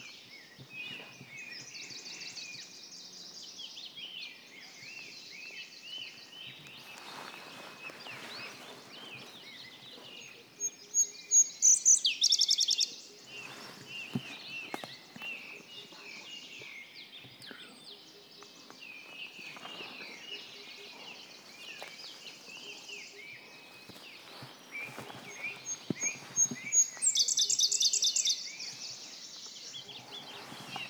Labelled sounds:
Indian Blue Robin (Larvivora brunnea)
- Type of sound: song